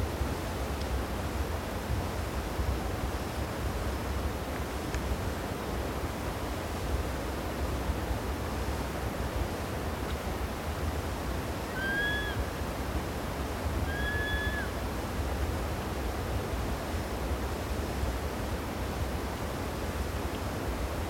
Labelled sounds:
Solitary Eagle (Buteogallus solitarius)
- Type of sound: call